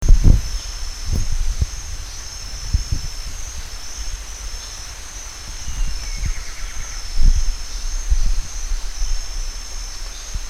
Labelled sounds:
Coraya Wren (Pheugopedius coraya)
- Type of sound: song
- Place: Reserva Biologica Colonso-Chalupas, Ecuador
- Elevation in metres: 700
- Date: 2016-05-17 07:30